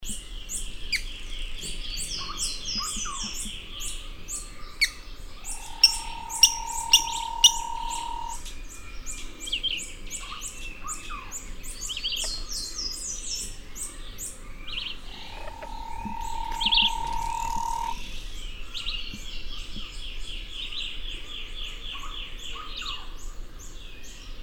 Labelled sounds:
Brown-breasted Bamboo Tyrant (Hemitriccus obsoletus)
- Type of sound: song,call, wing sounds
- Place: Parque Estadual Intervales. Barra Grande, Brazil
- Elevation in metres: 900
- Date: 2003-10-09 05:54
- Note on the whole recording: secondary montane forest